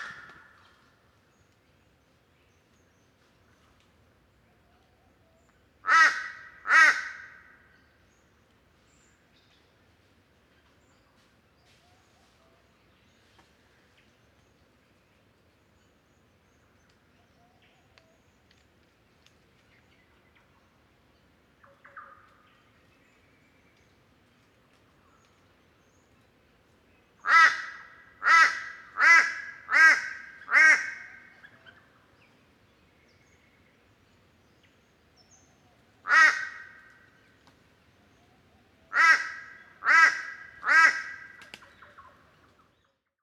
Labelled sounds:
Torresian Crow (Corvus orru)
- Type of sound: call